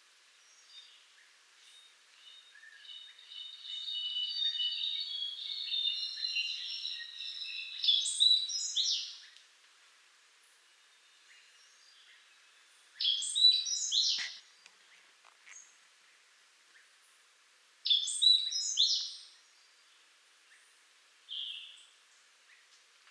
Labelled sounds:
Orange-billed Nightingale-Thrush (Catharus aurantiirostris)
- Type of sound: song